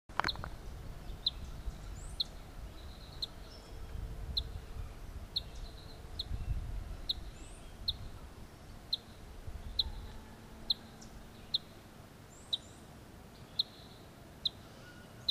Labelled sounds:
Rufous-collared Sparrow (Zonotrichia capensis)
- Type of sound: call
- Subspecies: capensis
- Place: Saint Georges, Saint-Georges, Arrondissement of Cayenne, French Guiana
- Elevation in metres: 50
- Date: 2020-01-09 10:30